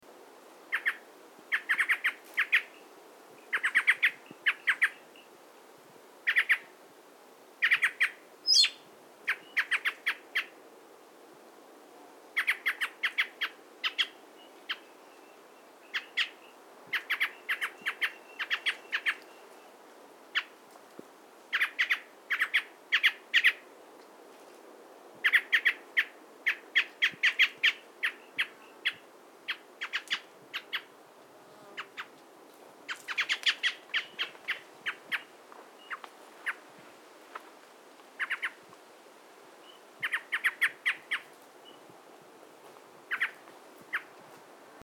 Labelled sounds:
Great Thrush (Turdus fuscater)
- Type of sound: alarm call
- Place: Apalla-Andamarca Road, Junin, Peru
- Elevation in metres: 3200
- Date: 2013-10-04 13:45
- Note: Highpass 250Hz, volume up